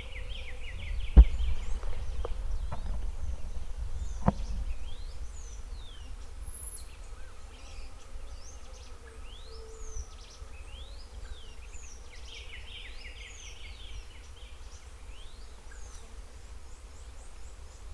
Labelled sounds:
Black-goggled Tanager (Trichothraupis melanops)
- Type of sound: song